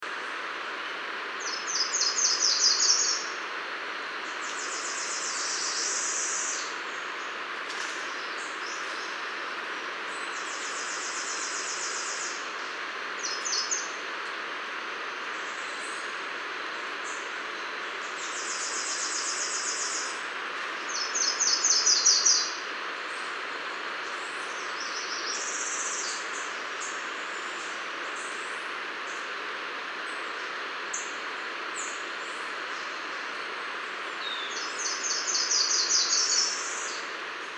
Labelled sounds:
Slate-throated Whitestart (Myioborus miniatus)
- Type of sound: call, song
- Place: Villa Carmen Research Station, Peru
- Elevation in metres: 500
- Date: 2018-05-24 07:52